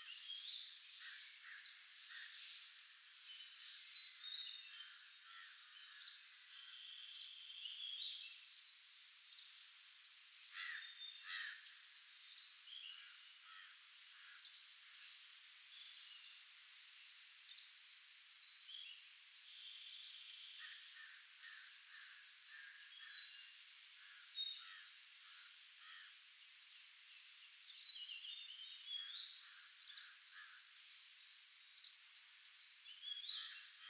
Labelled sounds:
Green Warbler (Phylloscopus nitidus)
- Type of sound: call